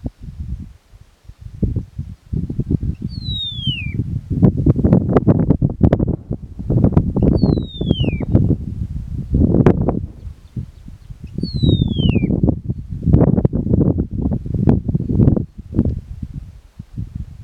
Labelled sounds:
Eastern Long-billed Lark (Certhilauda semitorquata)
- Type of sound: song